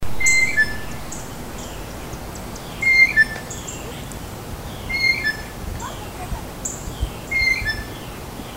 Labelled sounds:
Blue Jay (Cyanocitta cristata)
- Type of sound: call
- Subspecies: cristata
- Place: Knoxville, Tennessee, United States
- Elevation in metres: 100
- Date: 2010-05-26